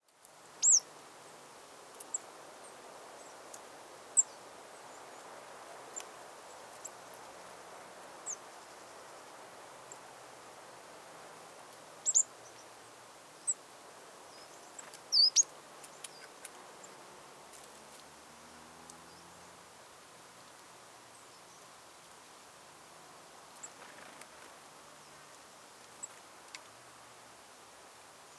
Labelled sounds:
Coal Tit (Periparus ater)
- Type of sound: call
- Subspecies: vieirae
- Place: Puerto de Navacerrada, Cercedilla, Comunidad de Madrid, Spain
- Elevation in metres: 1800
- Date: 2016-08-13 19:25